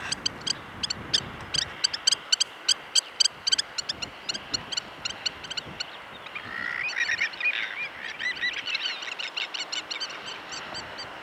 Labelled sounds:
Spur-winged Lapwing (Vanellus spinosus)
- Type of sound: call
- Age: adult
- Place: Dahab, South Sinai Governorate, Lagoon and surrounding wasteland, Egypt
- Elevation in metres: 10
- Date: 2024-03-06 08:54
- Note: A flock of eight birds flying over wasteland near lagoon